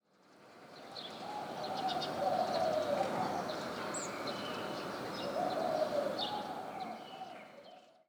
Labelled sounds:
Olive-backed Pipit (Anthus hodgsoni)
- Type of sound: call, flight call
- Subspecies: hodgsoni
- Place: Tianlin Community, Shanghai, China
- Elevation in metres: 10
- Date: 2022-10-28 06:23